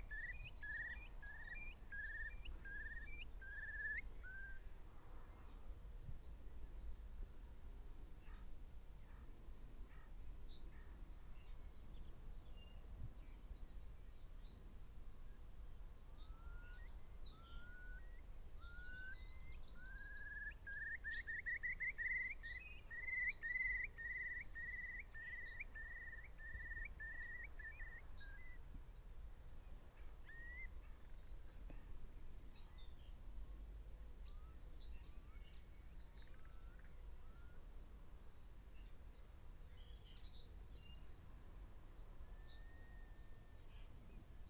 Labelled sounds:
Eurasian Curlew (Numenius arquata)